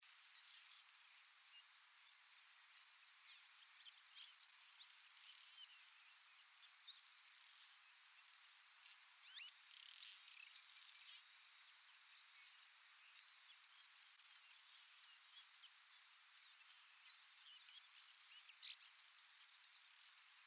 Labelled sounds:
Bell's Sparrow (Artemisiospiza belli)
- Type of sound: call
- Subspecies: belli
- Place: Lake Hodges, San Diego, California, United States
- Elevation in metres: 100
- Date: 1997-03-29
- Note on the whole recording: three individuals involved, with one of two uphill eventually flying off with one that was downhill; 2nd recording of them